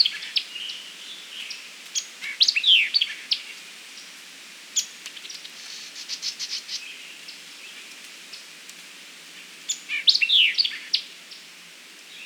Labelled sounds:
White-eyed Vireo (Vireo griseus)